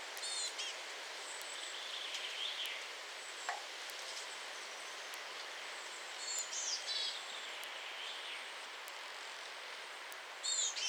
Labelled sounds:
Willow Tit (Poecile montanus)